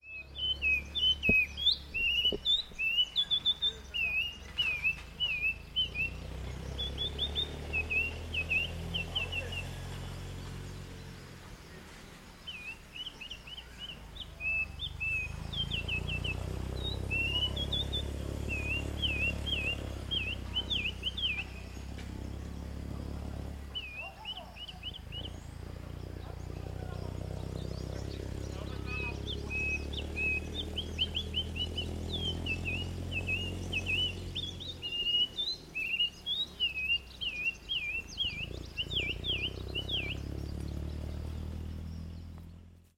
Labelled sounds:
Bearded Scrub Robin (Cercotrichas quadrivirgata)
- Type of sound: song
- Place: Bushbuckridge (near Sabie Park), Ehlanzeni, Mpumalanga, South Africa
- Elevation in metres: 320
- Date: 2017-03-31 08:00
- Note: Bird singing strongly from trackside scrub. Singing back to playback and not disturbed by the noisy background noise. In fact, it didn't sing again after the motorbike departed!